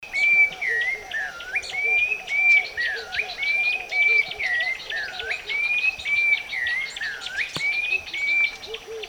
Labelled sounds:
Oriole Warbler (Hypergerus atriceps)
- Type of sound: song
- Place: Mognori, West Gonja, Northern Region, Ghana
- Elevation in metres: 130
- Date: 2015-12-07 07:00